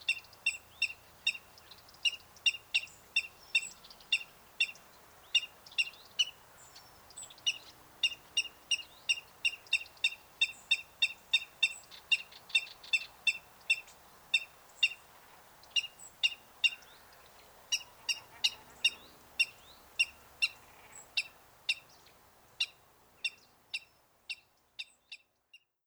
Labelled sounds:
Water Rail (Rallus aquaticus)
- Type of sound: call